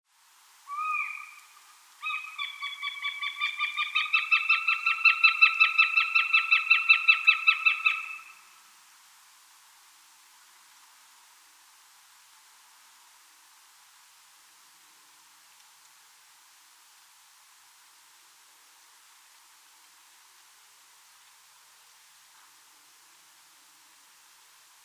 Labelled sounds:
Northern Goshawk (Accipiter gentilis)
- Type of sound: begging call
- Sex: female
- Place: Kromnów nad Wisłą, Poland
- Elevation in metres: 70
- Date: 2016-03-24 11:00